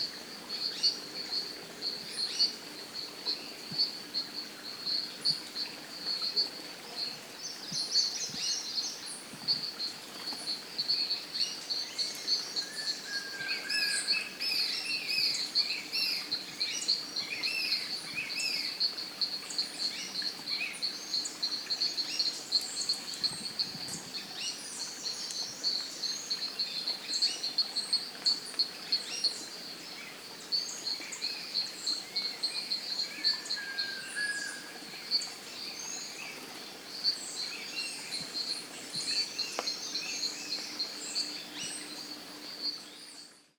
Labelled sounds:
Dusky-capped Flycatcher (Myiarchus tuberculifer)